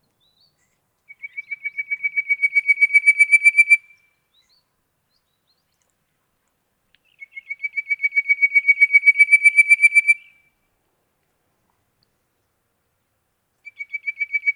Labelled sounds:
Chestnut Quail-thrush (Cinclosoma castanotum)